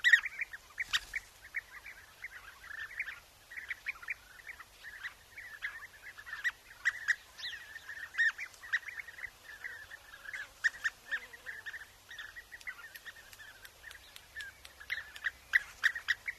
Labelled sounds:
European Bee-eater (Merops apiaster)